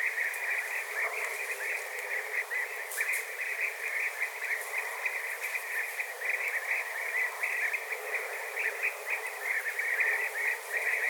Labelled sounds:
European Bee-eater (Merops apiaster)
- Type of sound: flight call